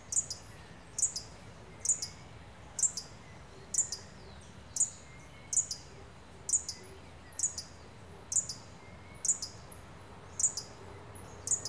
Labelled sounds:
Lesser Violetear (Colibri cyanotus)
- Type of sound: song
- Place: Bosques del Colegio San Luis Gonzaga (Manizales, Caldas), Colombia
- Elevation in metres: 2100
- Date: 2019-09-10 07:35